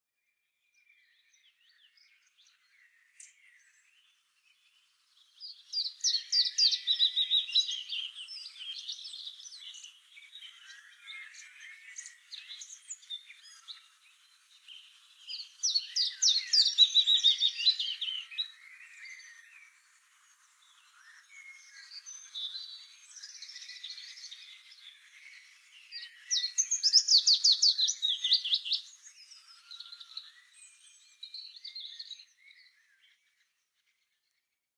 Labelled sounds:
Willow Warbler (Phylloscopus trochilus)
- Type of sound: song
- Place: Forest of Dean District (near Parkend), Gloucestershire, England, United Kingdom
- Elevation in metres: 100
- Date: 2017-04-19 09:00
- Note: Mixed singing bird, starting with Chiffchaff phrases